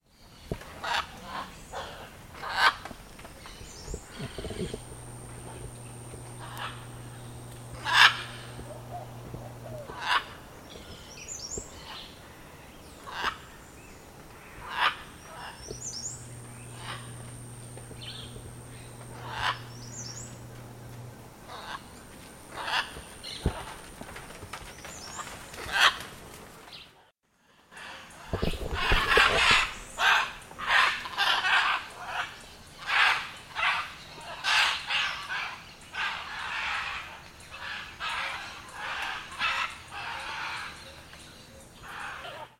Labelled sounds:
Scarlet Macaw (Ara macao)
- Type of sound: call, flight call
- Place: Cerro Lodge, Costa Rica
- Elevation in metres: 40
- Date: 2015-07-23 06:30
- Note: Small group giving soft contact calls as feeding. Then flying at 0:25